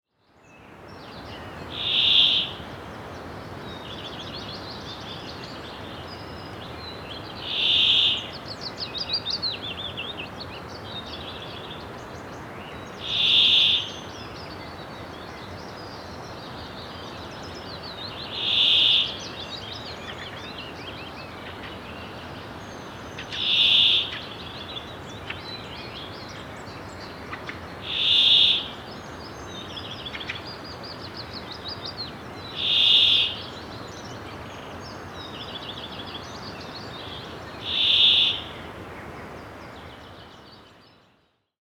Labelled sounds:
Brambling (Fringilla montifringilla)
- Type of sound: song
- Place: Berg Municipality, Jamtland County, Sweden
- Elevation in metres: 750
- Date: 2022-06-01 04:30